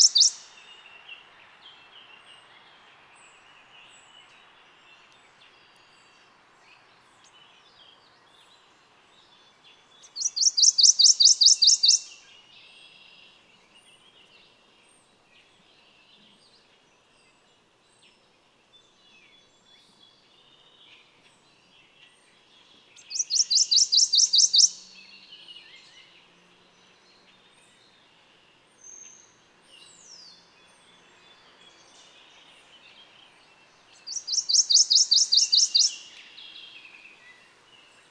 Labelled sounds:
Prothonotary Warbler (Protonotaria citrea)